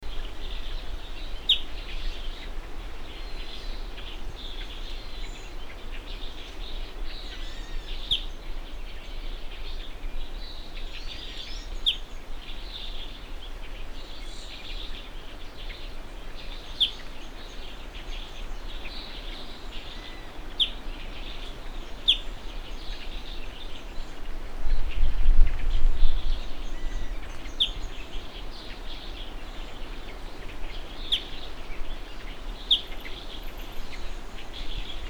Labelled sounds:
Malagasy Green Sunbird (Cinnyris notatus)
- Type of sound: call
- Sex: male
- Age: adult
- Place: Montagne des Français, Madagascar
- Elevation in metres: 320
- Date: 2021-05-08 09:55